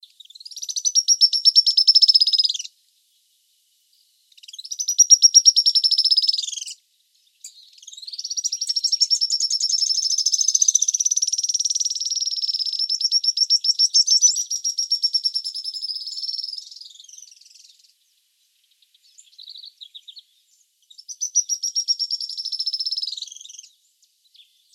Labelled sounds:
Bolivian Spinetail (Cranioleuca henricae)
- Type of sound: call, song
- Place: Along road down to the Río Khatu; near Inquisivi, La Paz, Bolivia
- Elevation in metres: 2300
- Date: 2015-05-11 08:30
- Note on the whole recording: calls from pair